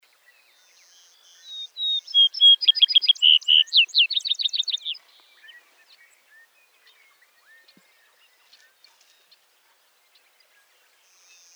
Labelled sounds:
Vesper Sparrow (Pooecetes gramineus)
- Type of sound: song
- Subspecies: confinis
- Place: Old Post No. 43 (near Fir Mountain), Division No. 3, Saskatchewan, Canada
- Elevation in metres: 850
- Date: 2014-06-08 05:49